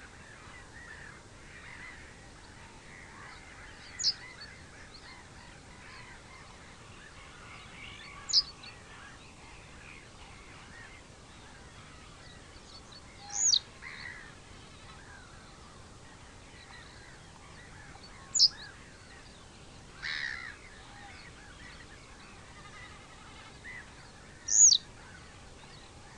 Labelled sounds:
Western Yellow Wagtail (Motacilla flava)
- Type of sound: song